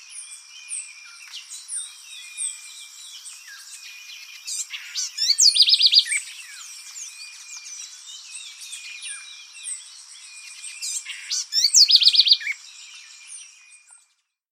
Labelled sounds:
House Wren (Troglodytes aedon)
- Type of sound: song